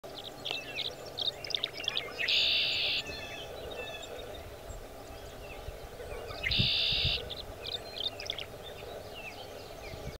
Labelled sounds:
Tree Swallow (Tachycineta bicolor)
- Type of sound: call
- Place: Falmouth, Barnstable, Massachusetts, United States
- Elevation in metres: 30
- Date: 2017-05-21 07:00
- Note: Vocalizing while perched on fence post